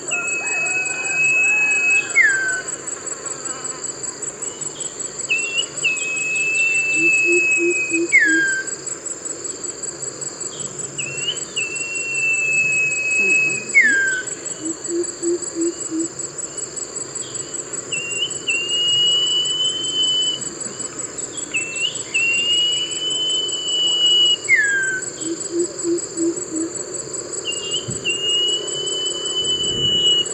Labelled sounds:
Common Iora (Aegithina tiphia)
- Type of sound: song